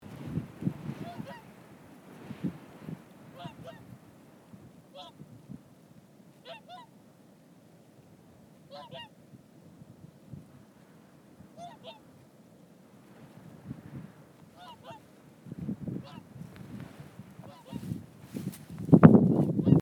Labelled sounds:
Whooper Swan (Cygnus cygnus)
- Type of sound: call
- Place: Sandness, Shetland Islands, Scotland, United Kingdom
- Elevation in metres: 20
- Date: 2019-09-09 11:00
- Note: Calls from pair on loch; some wind noise